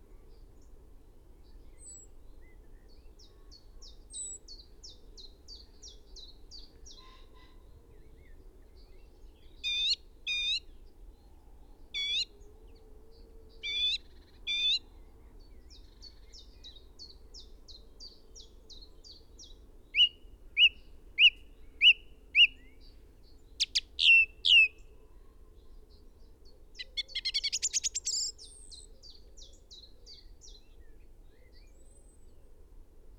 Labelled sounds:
Song Thrush (Turdus philomelos)
- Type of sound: call